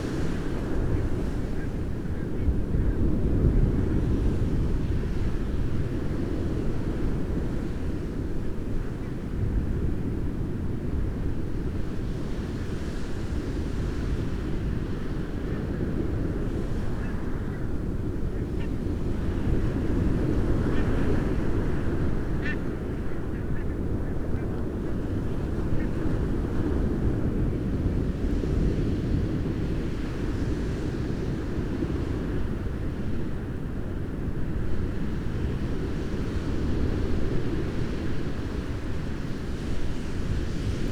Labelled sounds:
Barnacle Goose (Branta leucopsis)
- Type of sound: flight call